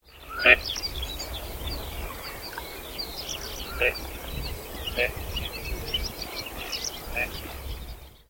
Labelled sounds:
Gadwall (Mareca strepera)
- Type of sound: call
- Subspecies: strepera
- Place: Puise, Ridala Parish, Lääne maakond, Estonia
- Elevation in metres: 0
- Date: 2008-05-04 07:00